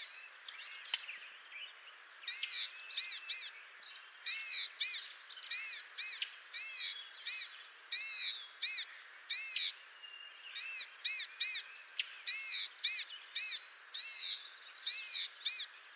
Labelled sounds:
Blue-grey Gnatcatcher (Polioptila caerulea)